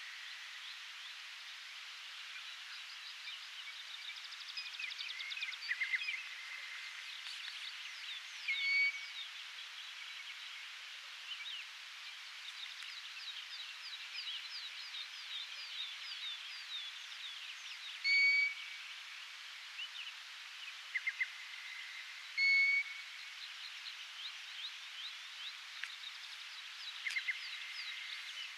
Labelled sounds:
European Golden Plover (Pluvialis apricaria)
- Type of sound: alarm call